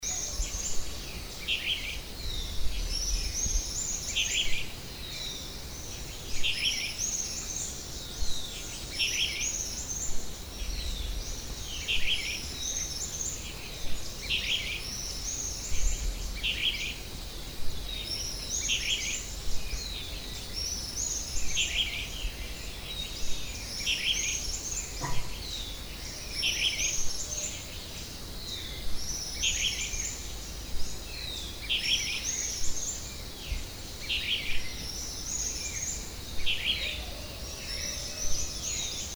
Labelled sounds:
Large Elaenia (Elaenia spectabilis)
- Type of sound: dawn song
- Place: Argentina Estancia Virocay, Virasoro, Corrientes, Argentina
- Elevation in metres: 40
- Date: 2011-11-24